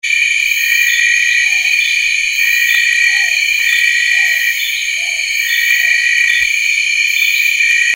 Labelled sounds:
Sjöstedt's Barred Owlet (Glaucidium sjostedti)
- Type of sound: song
- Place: Rengo Camp, Korup National Park, Cameroon
- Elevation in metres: 100
- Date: 2012-03-29
- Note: singing from inside the forest, loads of insect noise I tried to filter out